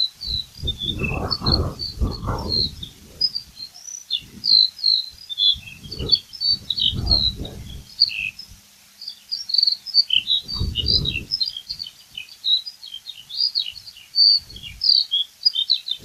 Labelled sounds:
Eurasian Skylark (Alauda arvensis)
- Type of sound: song